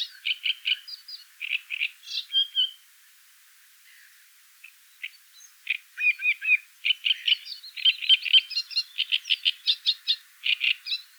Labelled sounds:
Great Reed Warbler (Acrocephalus arundinaceus)
- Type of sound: song